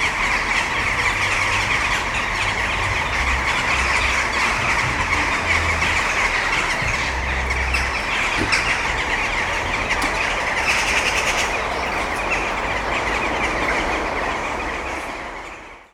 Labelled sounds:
Western Jackdaw (Coloeus monedula)
- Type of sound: call